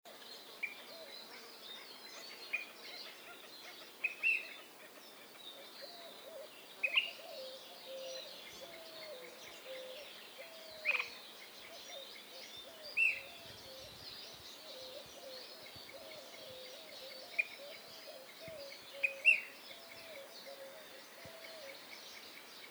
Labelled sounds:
Ash-throated Flycatcher (Myiarchus cinerascens)
- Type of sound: call
- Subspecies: cinerascens
- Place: Portal, Arizona, United States
- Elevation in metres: 1400
- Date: 2011-06-21 07:35
- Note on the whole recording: aerial chase sequence at 0:55; variety of calls in the rest of the cut